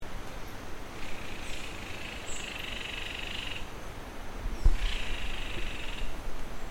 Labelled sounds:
Red-crowned Woodpecker (Melanerpes rubricapillus)
- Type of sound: song
- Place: Santa Fé de Antioquia, Antioquia, Colombia
- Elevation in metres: 700
- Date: 2017-06-23 17:00
- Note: Probably one male foraging at understory in a insectivorous flock near a forest gap. Recording distance was 10 meters aprox